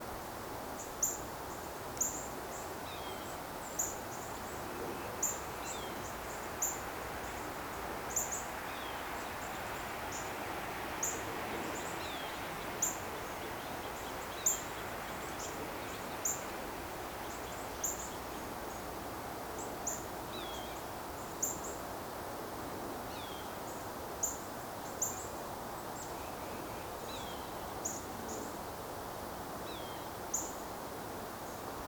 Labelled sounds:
Northern Cardinal (Cardinalis cardinalis)
- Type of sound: call
- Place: Tredyffrin Township (near Wayne), Chester County, Pennsylvania, United States
- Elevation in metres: 50
- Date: 2017-01-18 09:56